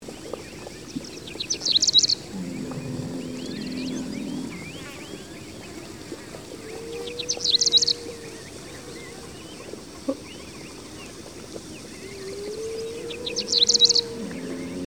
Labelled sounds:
Cinnamon-breasted Bunting (Emberiza tahapisi)
- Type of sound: song
- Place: Dhofar Governorate, Oman
- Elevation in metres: 600
- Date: 2018-11-15 15:50